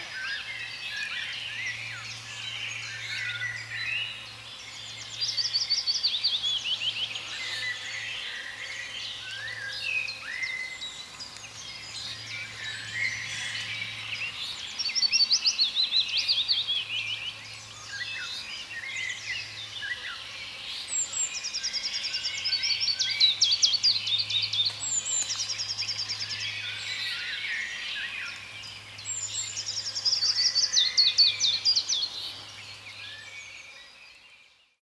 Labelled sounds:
Willow Warbler (Phylloscopus trochilus)